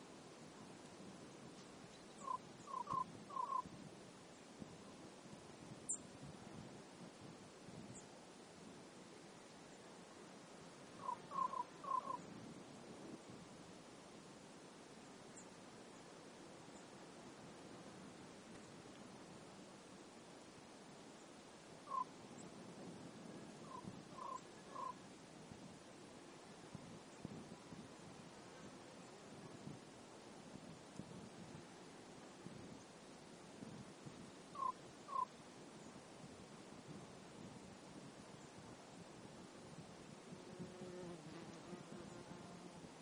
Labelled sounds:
Northern Raven (Corvus corax)
- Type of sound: call